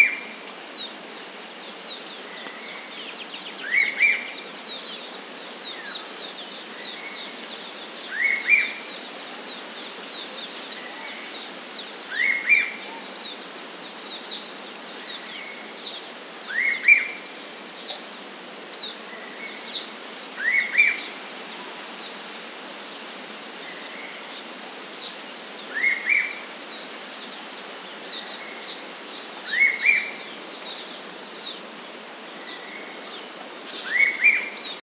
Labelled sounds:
Ornate Pitta (Pitta concinna)
- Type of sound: song